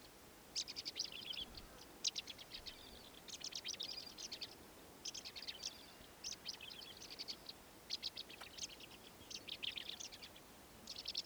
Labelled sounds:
Melodious Lark (Mirafra cheniana)
- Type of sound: call